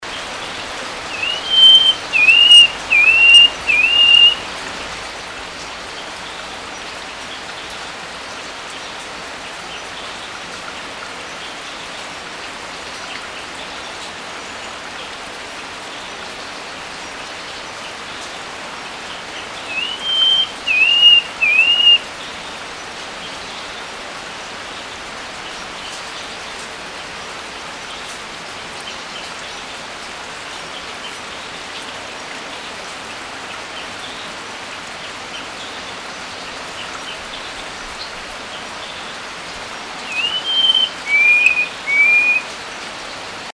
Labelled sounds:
Forest Rock Thrush (Monticola sharpei)
- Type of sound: song
- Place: Ranomafana National Park, Fianarantsoa, Madagascar
- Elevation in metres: 1100
- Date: 2013-11-07 16:00